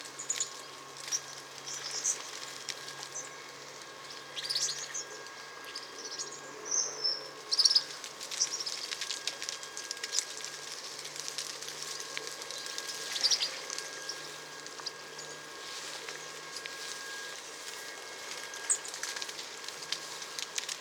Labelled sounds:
European Serin (Serinus serinus)
- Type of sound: call, flight call
- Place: Herblay, Val-d'Oise, Île-de-France, France
- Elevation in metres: 20
- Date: 2020-11-29 08:00